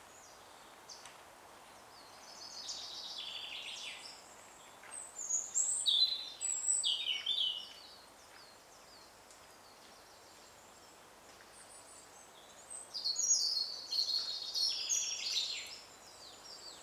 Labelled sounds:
European Robin (Erithacus rubecula)
- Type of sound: song